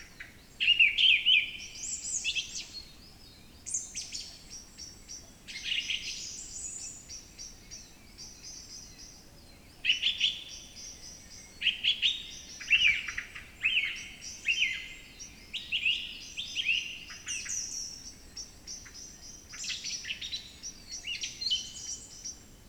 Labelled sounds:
Song Thrush (Turdus philomelos)
- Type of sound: song